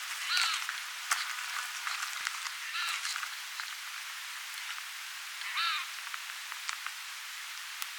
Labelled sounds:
Spotted Towhee (Pipilo maculatus)
- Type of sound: call
- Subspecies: megalonyx
- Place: Scorpion Canyon, Santa Cruz Island, CA, United States
- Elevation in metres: 30
- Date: 2016-02-22 14:10
- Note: Calling from thick vegetation south of first campground. Recording edited. This same bird sings at XC305622